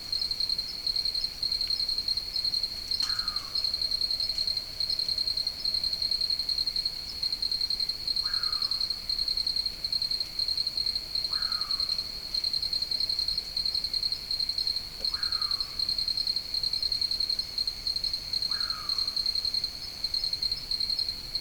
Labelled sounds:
Ocellated Poorwill (Nyctiphrynus ocellatus)
- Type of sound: song